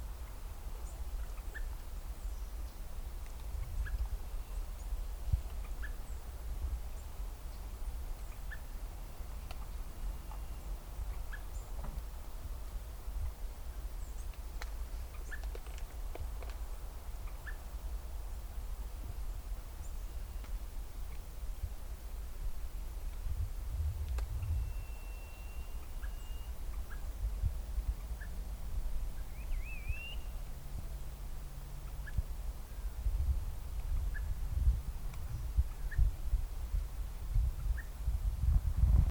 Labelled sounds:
Shear-tailed Grey Tyrant (Muscipipra vetula)
- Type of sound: song